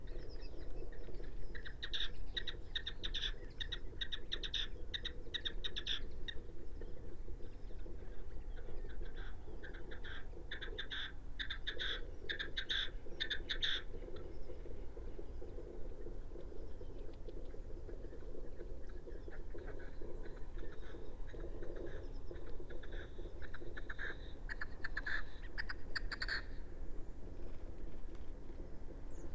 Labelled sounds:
Red-legged Partridge (Alectoris rufa)
- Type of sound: call
- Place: Ryedale District (near West Lutton), North Yorkshire, England, United Kingdom
- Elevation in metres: 100
- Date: 2016-10-25 07:59